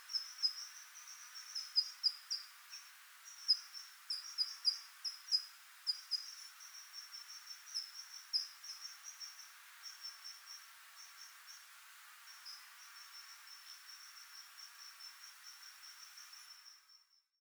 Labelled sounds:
Manipur Fulvetta (Fulvetta manipurensis)
- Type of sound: call